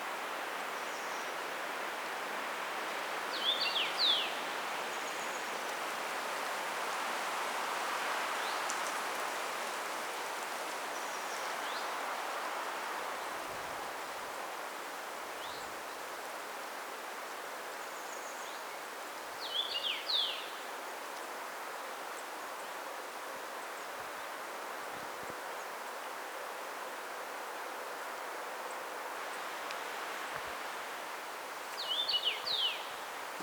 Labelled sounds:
Common Rosefinch (Carpodacus erythrinus)
- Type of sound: song